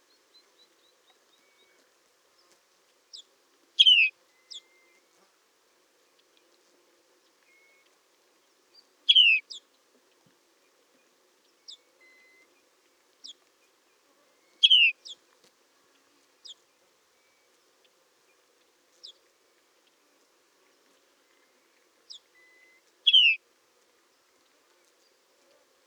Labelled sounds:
Lapland Longspur (Calcarius lapponicus)